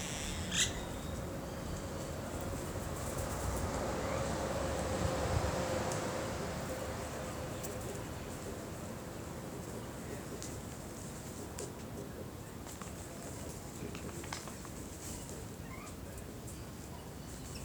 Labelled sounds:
Australian White Ibis (Threskiornis molucca)
- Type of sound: call